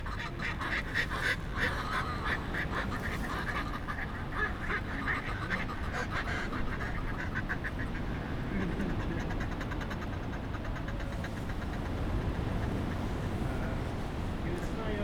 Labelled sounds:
Northern Fulmar (Fulmarus glacialis)
- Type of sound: call
- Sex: female, male
- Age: adult
- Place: Scarborough District (near Whitby), North Yorkshire, England, United Kingdom
- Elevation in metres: 10
- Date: 2020-02-21 10:10
- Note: Fulmar call ... DPA 4060 to Zoom H5 ... not filtered ... background noise ... lav mics clipped to sandwich box